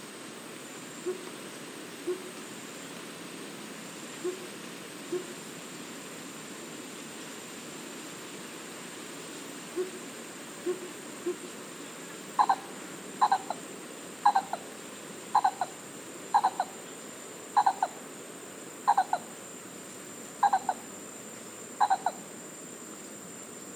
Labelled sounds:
Lesser Coucal (Centropus bengalensis)
- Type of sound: call
- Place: Beo, Kabupaten Kepulauan Talaud, Sulawesi Utara, Indonesia
- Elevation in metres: 30
- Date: 2017-07-22 07:30